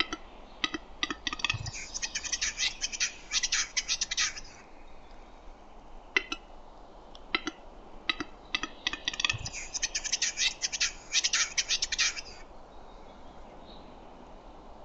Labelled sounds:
Western Capercaillie (Tetrao urogallus)